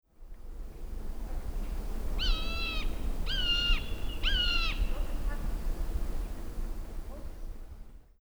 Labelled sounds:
Common Buzzard (Buteo buteo)
- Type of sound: flight call
- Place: Naturpark Stromberg-Heuchelberg, Baden-Württemberg, Germany
- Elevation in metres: 280
- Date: 2015-07-26
- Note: Buzzard soaring low over forest. Close to edge of forest. Noon